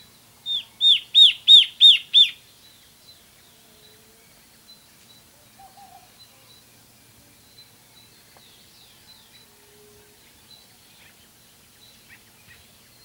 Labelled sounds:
Slender Antbird (Rhopornis ardesiacus)
- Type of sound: song